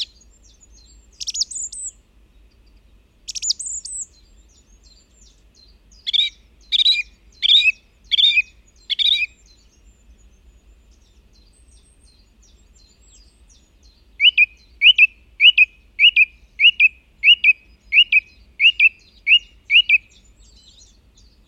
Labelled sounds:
Song Thrush (Turdus philomelos)
- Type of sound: song